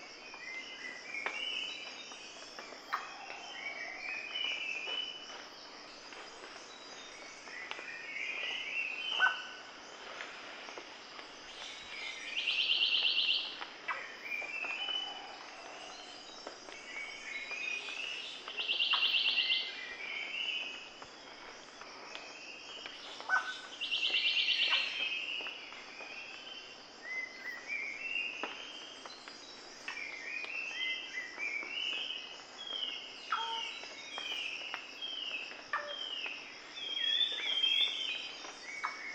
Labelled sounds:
White-necked Myna (Streptocitta albicollis)
- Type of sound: call